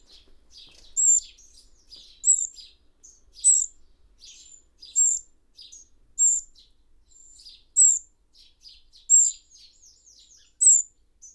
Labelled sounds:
Eurasian Wren (Troglodytes troglodytes)
- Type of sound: call
- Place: Ryedale District (near Helperthorpe), North Yorkshire, England, United Kingdom
- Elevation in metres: 80
- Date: 2015-06-11 05:06